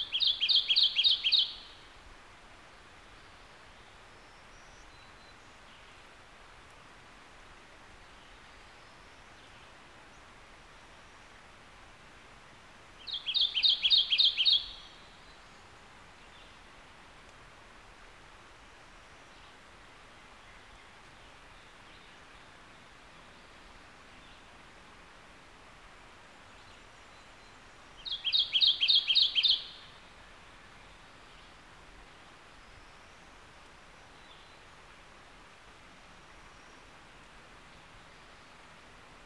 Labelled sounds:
Kentucky Warbler (Geothlypis formosa)
- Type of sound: song